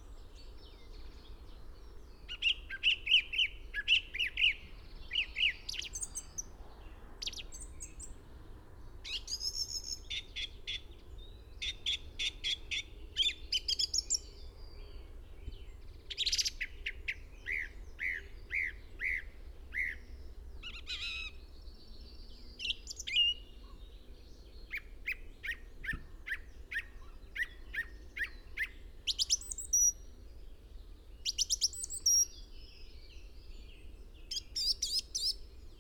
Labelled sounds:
Song Thrush (Turdus philomelos)
- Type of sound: song